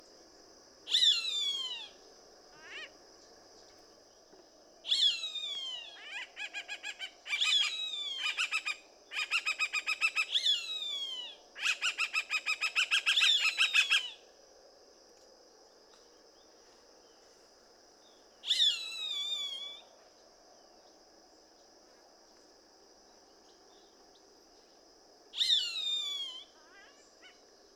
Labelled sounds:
Roadside Hawk (Rupornis magnirostris)
- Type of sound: call, song
- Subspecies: griseocauda
- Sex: female, male
- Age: adult
- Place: Minatitlán, Veracruz, Mexico
- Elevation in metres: 10
- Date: 2021-01-19 09:00
- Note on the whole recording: wildtronics mono amplified TAscam Dr05 copulation and these calls, the long calls is from the male. the one repeated is the female